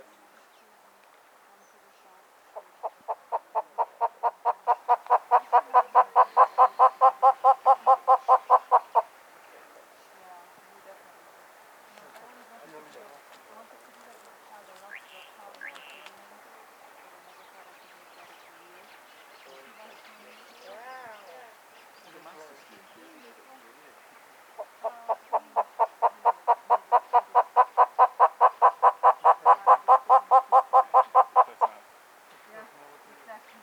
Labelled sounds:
Von der Decken's Hornbill (Tockus deckeni)
- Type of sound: song
- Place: Mpala Research Centre Campsite, Laikipia County, Kenya
- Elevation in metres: 1700
- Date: 2022-08-19 10:30